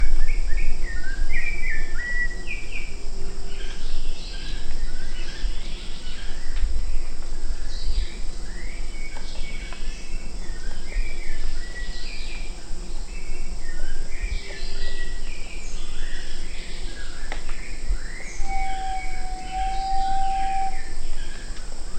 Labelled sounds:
Slaty-breasted Tinamou (Crypturellus boucardi)
- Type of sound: call, song
- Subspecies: boucardi
- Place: Adolfo Ruiz Cortines, San Andres Tuxtla, Veracruz, Mexico
- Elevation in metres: 1000
- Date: 2007-06-07 10:00